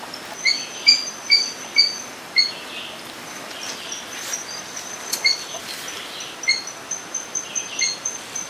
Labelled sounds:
White-bellied Tody-Tyrant (Hemitriccus griseipectus)
- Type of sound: call
- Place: Pontal da Barra, Maceió, Alagoas, Brazil
- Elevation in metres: 0
- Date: 2022-01-08 7:47